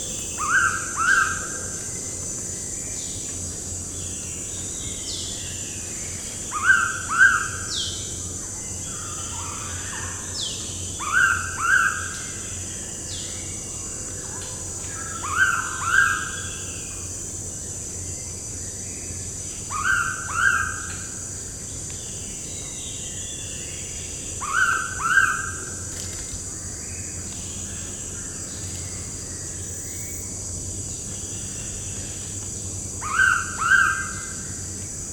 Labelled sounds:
Mangrove Pitta (Pitta megarhyncha)
- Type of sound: song
- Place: Pulau Ubin, Singapore
- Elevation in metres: 0
- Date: 2021-03-14 08:30